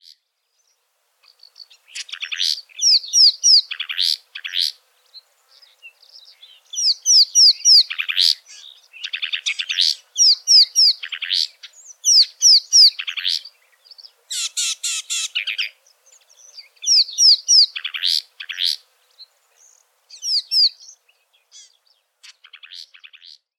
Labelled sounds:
Rattling Cisticola (Cisticola chiniana)
- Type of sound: alarm call, call
- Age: adult
- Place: City of Matlosana (near Klerksdorp), Southern DC, North West, South Africa
- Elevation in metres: 1400
- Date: 2022-03-05 14:30
- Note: Calling from area of thorn trees